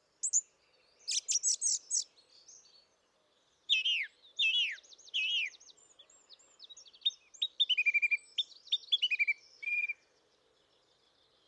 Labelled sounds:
Song Thrush (Turdus philomelos)